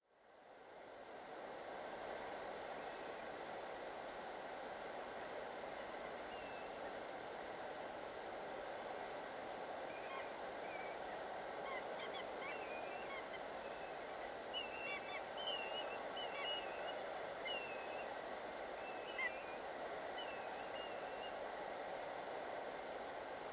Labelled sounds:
Grey Plover (Pluvialis squatarola)
- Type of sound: nocturnal flight call
- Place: Landsort, Nynäshamn Municipality, Stockholms län, Sweden
- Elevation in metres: 10
- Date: 2021-08-16 22:00